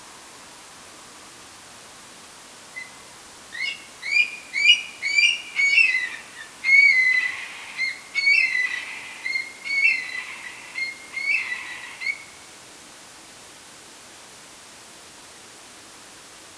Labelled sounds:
Eurasian Stone-curlew (Burhinus oedicnemus)
- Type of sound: nocturnal flight call
- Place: Cuenca Alta del Manzanares (near Soto del Real), Madrid, Comunidad de Madrid, Spain
- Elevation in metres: 950
- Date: 2022-03-08 00:00